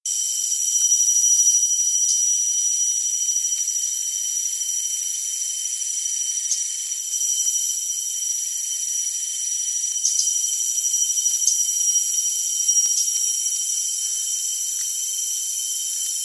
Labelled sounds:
Spectacled Flowerpecker (Dicaeum dayakorum)
- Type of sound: call
- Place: Seribu Riam, Murung Raya Regency, Central Kalimantan, Indonesia
- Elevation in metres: 260
- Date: 2015-03-09 10:00